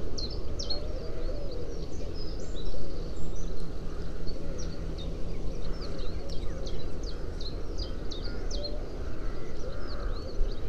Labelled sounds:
Common Chiffchaff (Phylloscopus collybita)